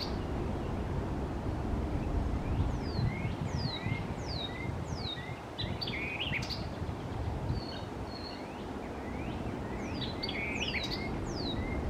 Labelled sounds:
White-eyed Vireo (Vireo griseus)
- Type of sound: song